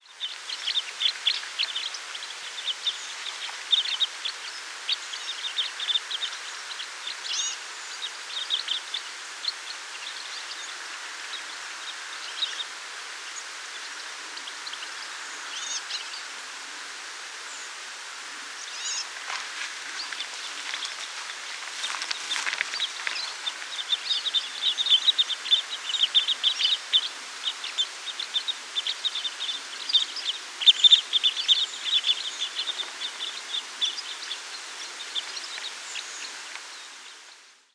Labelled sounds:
Parrot Crossbill (Loxia pytyopsittacus)
- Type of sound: flight call
- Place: Egmond-Binnen, Bergen, Noord-Holland, Netherlands
- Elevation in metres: 10
- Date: 2017-10-24 10:00